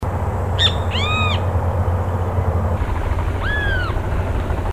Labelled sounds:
Great Kiskadee (Pitangus sulphuratus)
- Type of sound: song
- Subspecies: rufipennis
- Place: Turipana, Municipio Tubara, 22 km al W de Barranquilla, Atlantico, Colombia
- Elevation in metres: 2
- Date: 2000-11-05